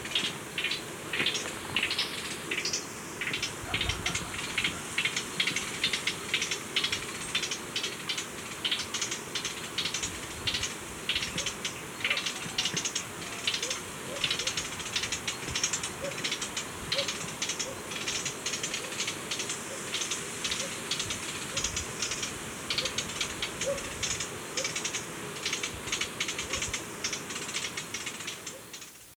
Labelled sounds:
Grey-breasted Wood Wren (Henicorhina leucophrys)